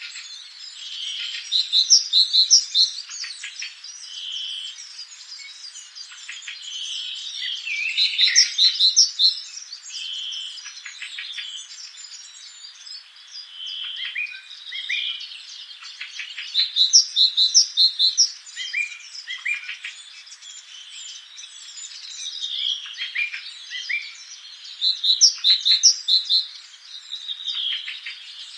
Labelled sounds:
Song Thrush (Turdus philomelos)
- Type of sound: song